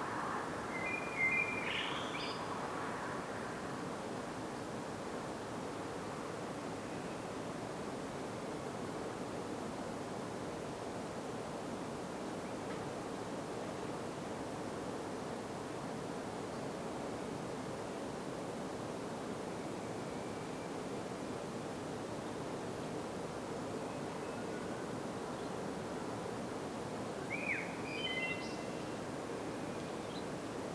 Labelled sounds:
Common Blackbird (Turdus merula)
- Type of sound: song